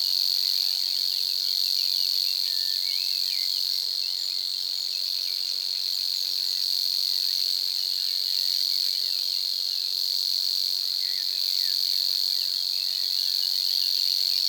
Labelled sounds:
Savi's Warbler (Locustella luscinioides)